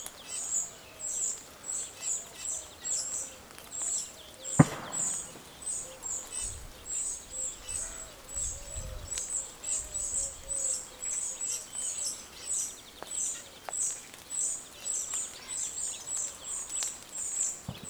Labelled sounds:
Common Cuckoo (Cuculus canorus)
- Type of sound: begging call